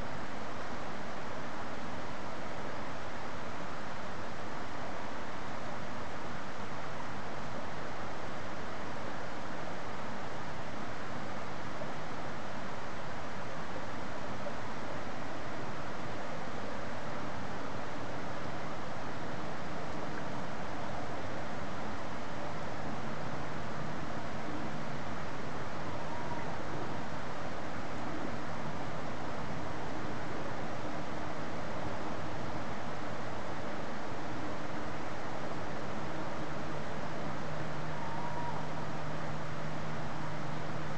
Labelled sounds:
Tawny Owl (Strix aluco)